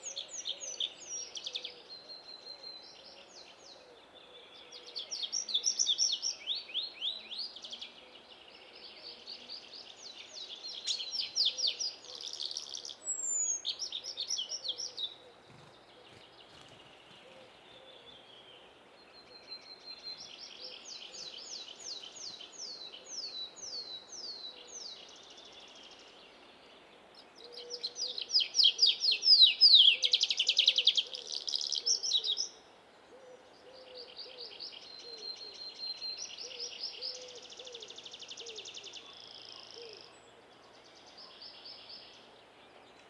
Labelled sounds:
Tree Pipit (Anthus trivialis)
- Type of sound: song